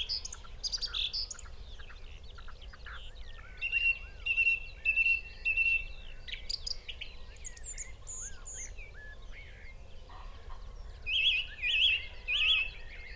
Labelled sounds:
Song Thrush (Turdus philomelos)
- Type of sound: song